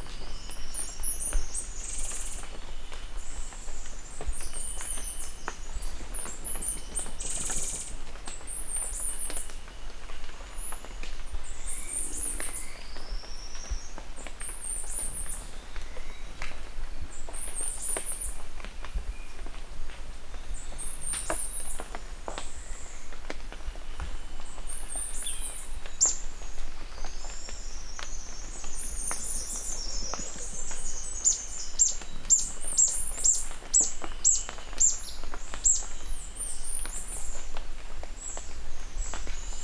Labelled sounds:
Chestnut-capped Brushfinch (Arremon brunneinucha)
- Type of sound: song